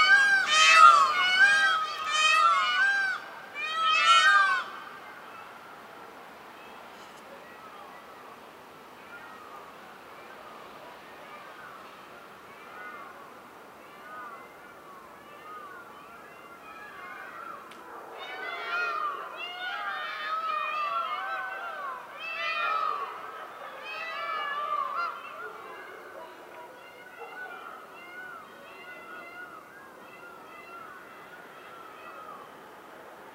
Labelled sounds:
Indian Peafowl (Pavo cristatus)
- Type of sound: song